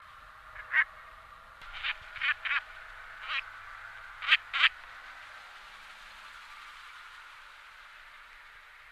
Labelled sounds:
White-faced Ibis (Plegadis chihi)
- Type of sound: flight call
- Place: Salton Sea, CA, United States
- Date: 2007-02-14 17:15
- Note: ID certainty 100%. (Archiv. tape 500 side A track 108 seq. B)